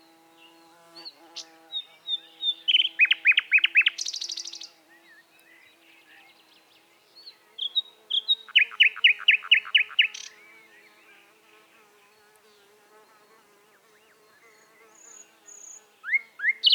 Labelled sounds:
Common Nightingale (Luscinia megarhynchos)
- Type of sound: song